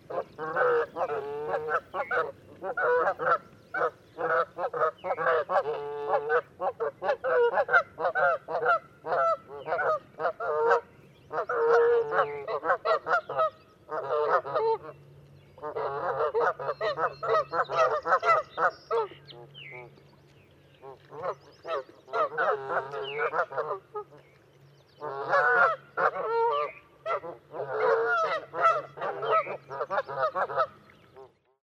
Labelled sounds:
Canada Goose (Branta canadensis)
- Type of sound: call